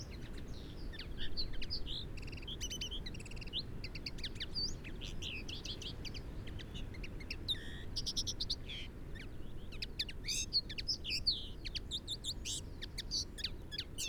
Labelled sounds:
Common Linnet (Linaria cannabina)
- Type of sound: song
- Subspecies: cannabina
- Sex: male
- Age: adult
- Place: Ryedale District (near Weaverthorpe), North Yorkshire, England, United Kingdom
- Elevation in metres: 110
- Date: 2020-04-13 07:07
- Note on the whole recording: Linnet song ... dpa 4060s in parabolic to MixPre3 ... not filtered ... background noise